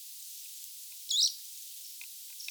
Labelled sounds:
Northern Tufted Flycatcher (Mitrephanes phaeocercus)
- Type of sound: call
- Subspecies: phaeocercus
- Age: adult
- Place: Parque las maravillas, Ciudad de México, Mexico
- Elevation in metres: 3000
- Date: 2020-07-25 07:30